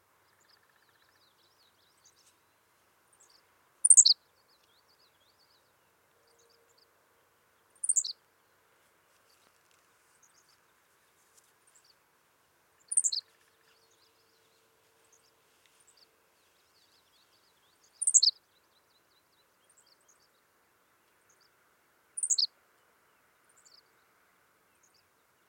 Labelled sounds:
Henslow's Sparrow (Centronyx henslowii)
- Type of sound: song